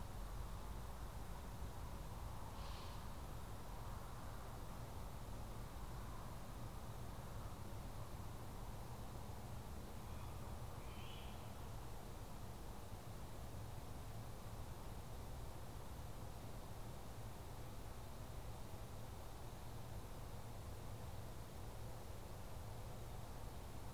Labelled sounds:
Great Horned Owl (Bubo virginianus)